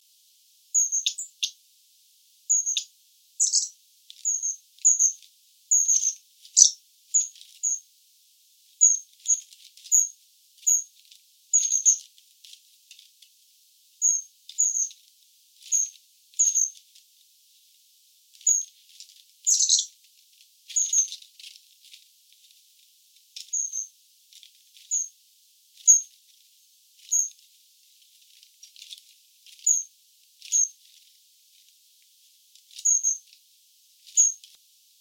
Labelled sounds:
Long-tailed Tit (Aegithalos caudatus)
- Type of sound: call
- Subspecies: caudatus
- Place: Straumsbukta SNI, Norway
- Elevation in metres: 10
- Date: 2016-10-16 12:00
- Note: H5 and Telinga, Recording made during ringing/banding of the 2 birds as they were calling in cotton bags awaiting handling